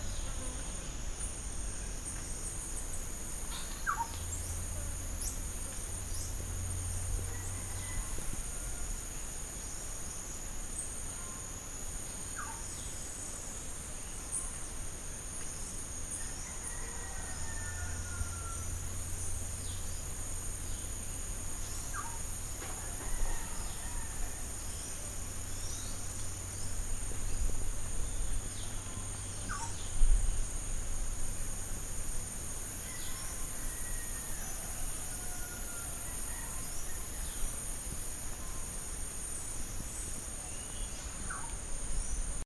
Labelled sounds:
Black-bellied Wren (Pheugopedius fasciatoventris)
- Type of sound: song